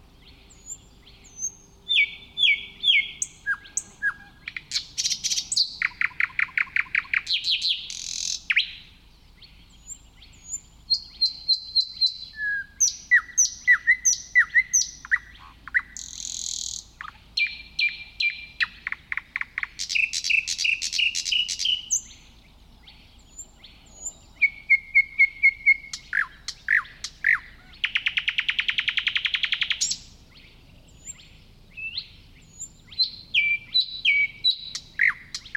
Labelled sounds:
Thrush Nightingale (Luscinia luscinia)
- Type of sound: song